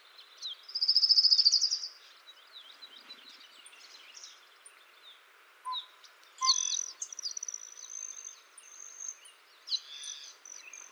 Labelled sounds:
Orange-crowned Warbler (Leiothlypis celata)
- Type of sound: song